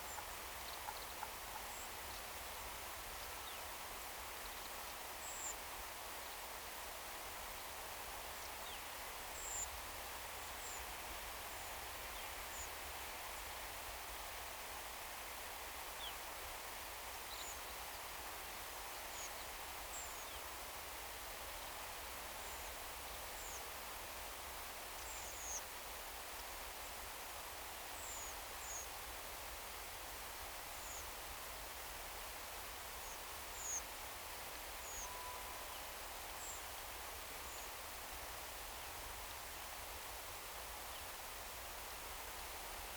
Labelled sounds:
Lapland Longspur (Calcarius lapponicus)
- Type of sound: flight call
- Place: Armorique Natural Regional Park (near Ouessant), Finistère, Bretagne, France
- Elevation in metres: 30
- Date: 2021-11-11 08:00